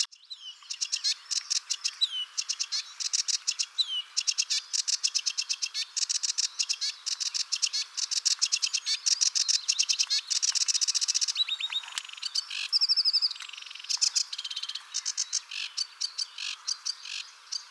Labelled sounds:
Sedge Warbler (Acrocephalus schoenobaenus)
- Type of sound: song
- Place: Werkendam, Werkendam, Noord-Brabant, Netherlands
- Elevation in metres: 0
- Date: 2017-05-28 09:30
- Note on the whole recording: uiterwaarden met wilgen, adult, male